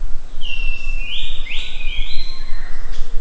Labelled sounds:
Russet-winged Schiffornis (Schiffornis stenorhyncha)
- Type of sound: song
- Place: NW of Yaviza, Darién Province, Panama
- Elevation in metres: 20
- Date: 2019-02-13 09:20
- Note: I was at this site for 10 minutes, and this is the only time this bird sang